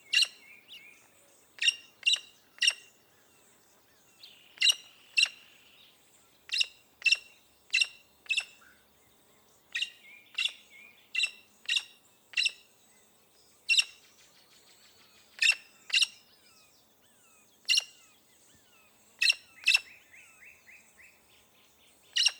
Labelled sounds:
Black-throated Magpie-Jay (Calocitta colliei)
- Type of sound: call